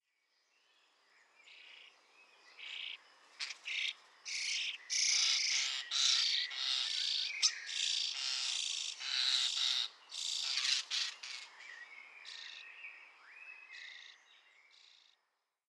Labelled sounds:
Common Starling (Sturnus vulgaris)
- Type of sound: alarm call, begging call
- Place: Arrondissement de Rouen (near Jumièges), Seine-Maritime, Normandie, Abbaye de Jumièges, France
- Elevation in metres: 10
- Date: 2022-05-20 16:43